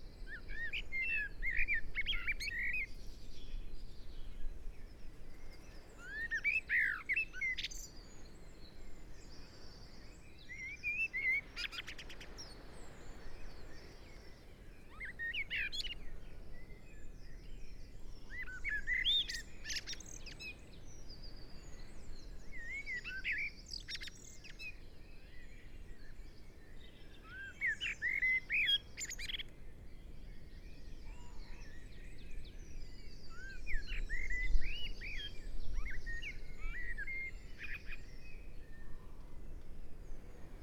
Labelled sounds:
Common Blackbird (Turdus merula)
- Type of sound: song